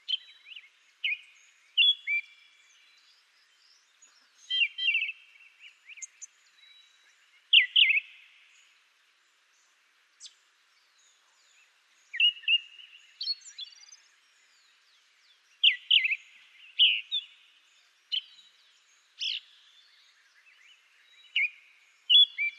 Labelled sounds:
Black Thrush (Turdus infuscatus)
- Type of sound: song